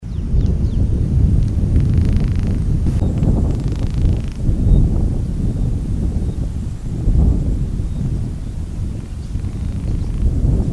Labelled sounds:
Flappet Lark (Mirafra rufocinnamomea)
- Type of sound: flight call, wing flap
- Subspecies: buckleyi
- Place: Winneba Plains, Ghana
- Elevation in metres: 200
- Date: 2010-03-01